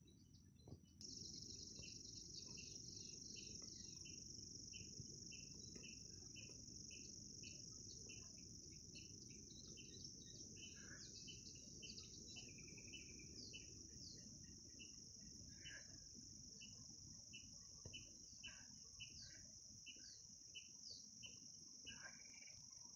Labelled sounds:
Water Rail (Rallus aquaticus)
- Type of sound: call
- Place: Tartu, Tartu City, Tartu maakond, Estonia
- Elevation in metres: 50
- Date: 2020-06-10 00:30
- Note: Recorded at night in small wetland area with open fields and birch floodplain forest